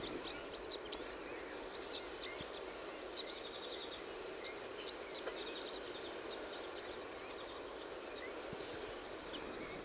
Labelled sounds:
Red Crossbill (Loxia curvirostra)
- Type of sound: flight call
- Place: Sääre, Saaremaa Parish, Saare maakond, Estonia
- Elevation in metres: 0
- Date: 2020-07-10 06:00
- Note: Migration over Baltic sea